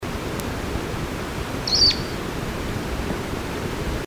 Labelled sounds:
Brown-backed Chat-Tyrant (Ochthoeca fumicolor)
- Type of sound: call
- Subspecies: brunneifrons
- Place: Napo: 1.5 km N Laguna Aucacocha, Cordillera de los Llanganates, Ecuador
- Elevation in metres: 3600
- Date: 1992-05-08